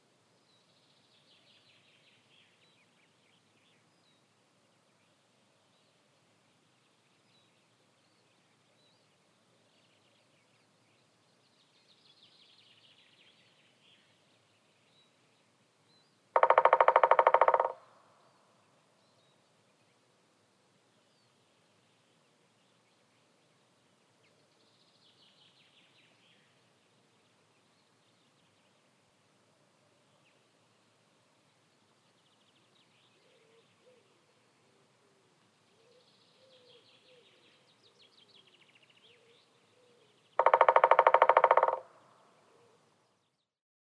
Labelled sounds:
Eurasian Three-toed Woodpecker (Picoides tridactylus)
- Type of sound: drumming